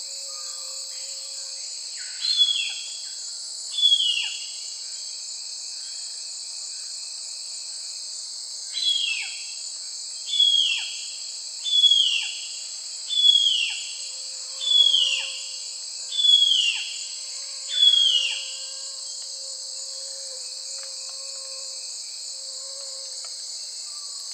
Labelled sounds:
Harpy Eagle (Harpia harpyja)
- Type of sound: begging call